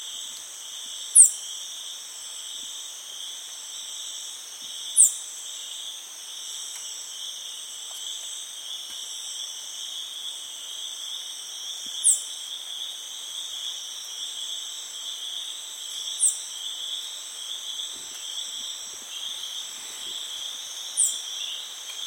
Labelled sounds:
Blue Dacnis (Dacnis cayana)
- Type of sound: song
- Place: Kourou, piste de la Montagne Plomb, French Guiana
- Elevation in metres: 10
- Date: 2019-04-30 10:30